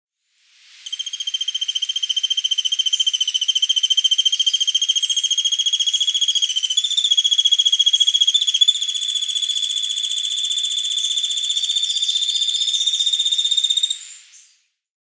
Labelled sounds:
Black-cheeked Gnateater (Conopophaga melanops)
- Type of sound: song
- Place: Guarau, Peruibe, Sao Paulo, Brazil
- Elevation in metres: 85
- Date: 2020-11-05 06:50
- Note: Natural song via Audiomoth at 32kHz. Hi-pass filtered